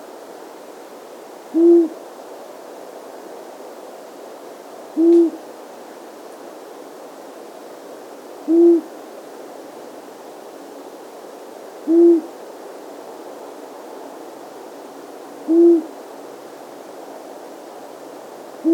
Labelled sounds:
Long-eared Owl (Asio otus)
- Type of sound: song